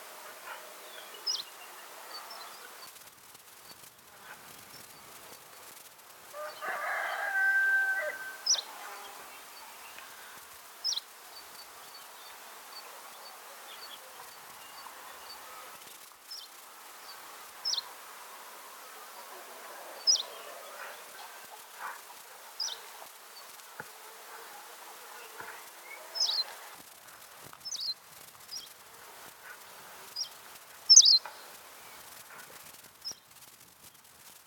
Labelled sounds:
Berthelot's Pipit (Anthus berthelotii)